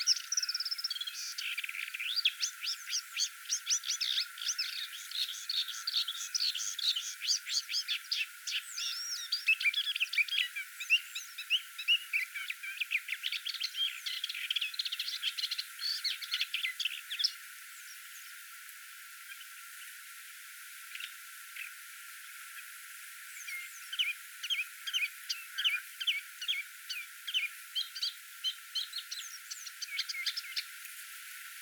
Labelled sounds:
Paddyfield Warbler (Acrocephalus agricola)
- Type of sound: song